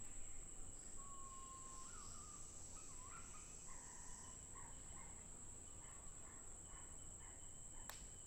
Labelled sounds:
African Green Pigeon (Treron calvus)
- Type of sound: song
- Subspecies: virescens
- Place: Santo Antonio, Principe, Sao Tome
- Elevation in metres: 110
- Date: 2013-04-26 16:30
- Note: Feeding in plantation secondary forest near town. Large groups seen, generally high in canopy as was this individual